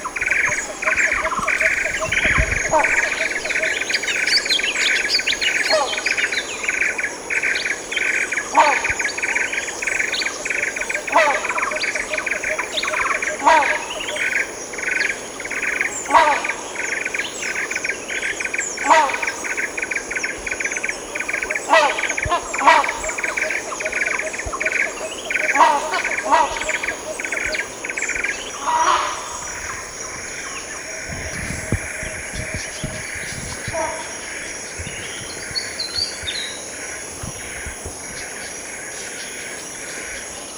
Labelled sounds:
Rhinoceros Hornbill (Buceros rhinoceros)
- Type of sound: song
- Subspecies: borneoensis
- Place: Danum Valley Field Center, Sabah, Borneo, Malaysia
- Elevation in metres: 150
- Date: 2023-07-10 06:30